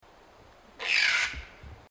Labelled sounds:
New Zealand Kaka (Nestor meridionalis)
- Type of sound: call
- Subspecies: meridionalis
- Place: Nelson Lakes National Park, Tasman District, Tasman, New Zealand
- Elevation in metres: 650
- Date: 2014-09-26 06:30